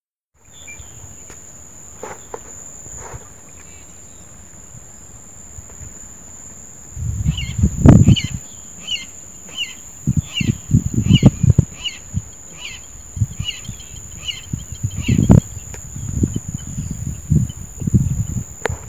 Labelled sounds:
Spotted Rail (Pardirallus maculatus)
- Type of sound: alarm call, call, song
- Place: Provincia de Guanacaste, Costa Rica
- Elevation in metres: 30
- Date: 2017-07-04 08:00